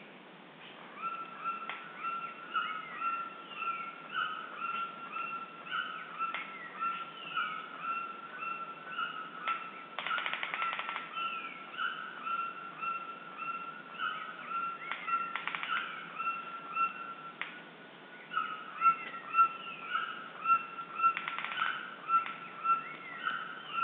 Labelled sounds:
Scaled Ground Cuckoo (Neomorphus squamiger)